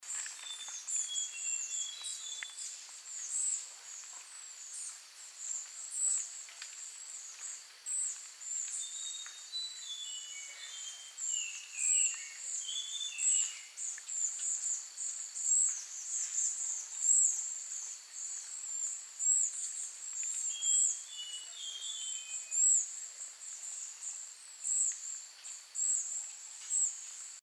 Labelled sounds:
Tit Berrypecker (Oreocharis arfaki)
- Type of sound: call
- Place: nr German Camp, Syoubri, Arfak Mountains, Indonesia
- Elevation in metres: 2000
- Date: 2018-11-18 13:36
- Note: Feeding flock quickly passing by through the treetops (reminiscent to long-tailed tits)